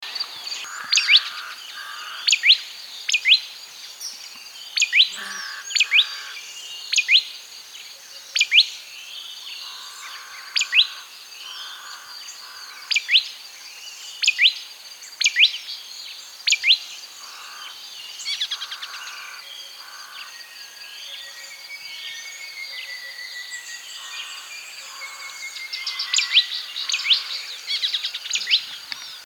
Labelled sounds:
Singing Cisticola (Cisticola cantans)
- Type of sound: song
- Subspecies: pictipennis
- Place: PDs Patch, W of Arusha, Arusha Region, Tanzania
- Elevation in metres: 1400
- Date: 2017-11-07 07:21